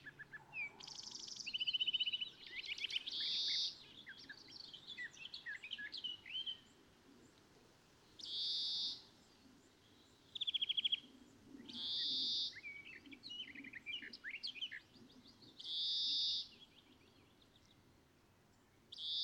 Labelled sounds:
European Greenfinch (Chloris chloris)
- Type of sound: song
- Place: Ale Municipality, Västra Götalands län, Sweden
- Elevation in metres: 70
- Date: 2019-06-04 19:30
- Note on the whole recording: Telinga Pro5W with Stereo DAT mic. Some noise filtering because of distant traffic and a passing airplane